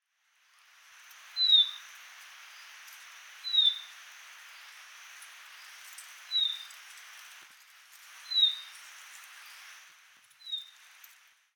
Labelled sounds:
Short-billed Minivet (Pericrocotus brevirostris)
- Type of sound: call
- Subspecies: anthoides
- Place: Yot Nam Mo-Tor Sip, forest north of Ban Namngart, Xiangkhouang, Laos
- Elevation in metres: 2000
- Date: 2023-02-12 10:30